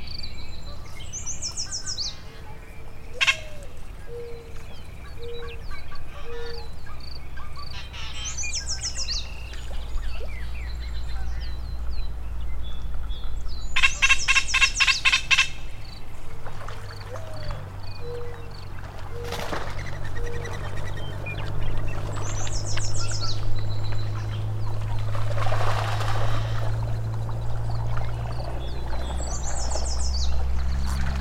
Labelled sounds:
Great-tailed Grackle (Quiscalus mexicanus)
- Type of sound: song